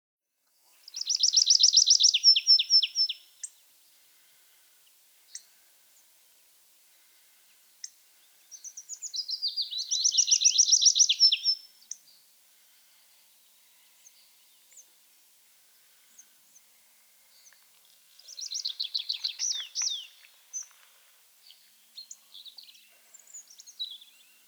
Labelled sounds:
Tree Pipit (Anthus trivialis)
- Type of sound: song
- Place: Nes, Ringsaker, County of Hedmark, Norway
- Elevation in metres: 260
- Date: 2018-05-12 11:40